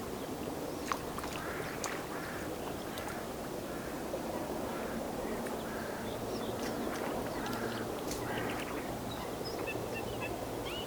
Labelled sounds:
Paddyfield Warbler (Acrocephalus agricola)
- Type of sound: song